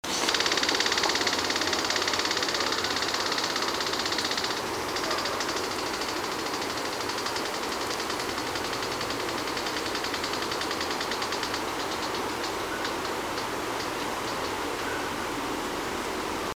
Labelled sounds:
Buff-browed Foliage-gleaner (Syndactyla rufosuperciliata)
- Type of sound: rattle
- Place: Serra dos Orgaos National Park. Teresopolis, Brazil
- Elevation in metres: 1000
- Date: 2002-09-11 12:18
- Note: montane forest with much bamboo - truncated